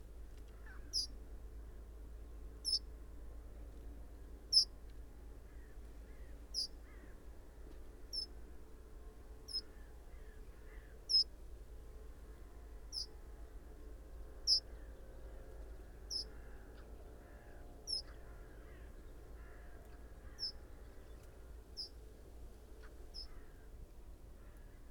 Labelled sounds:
Dunnock (Prunella modularis)
- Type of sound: call
- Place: Ryedale District (near Helperthorpe), North Yorkshire, England, United Kingdom
- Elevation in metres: 80
- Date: 2016-10-02 07:57